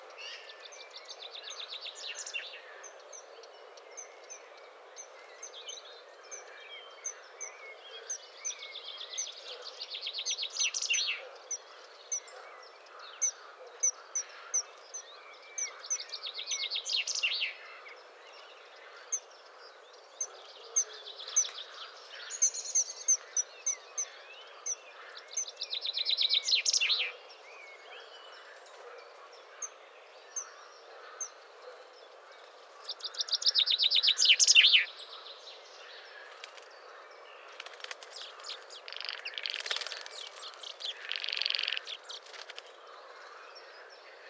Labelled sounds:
Common Chaffinch (Fringilla coelebs)
- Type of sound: call, song
- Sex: female, male
- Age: adult
- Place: Camping Le Paradis (near Le Croisic), Loire-Atlantique, Pays de la Loire, France
- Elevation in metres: 10
- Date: 2022-04-14 18:30
- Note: "Tip" call of femalle, song of male + mating (at 23s)